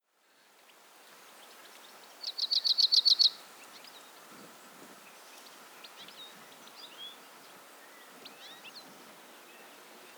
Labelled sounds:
Cirl Bunting (Emberiza cirlus)
- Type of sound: song
- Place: Mercantour National Park (near Breil-sur-Roya), Alpes-Maritimes, Provence-Alpes-Côte d'Azur, France
- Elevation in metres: 460
- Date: 2015-04-06 10:00